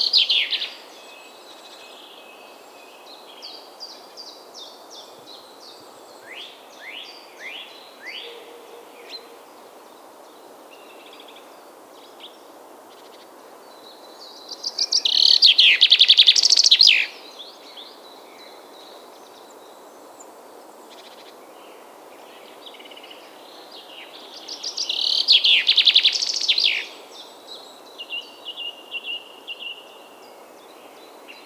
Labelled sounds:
Common Chaffinch (Fringilla coelebs)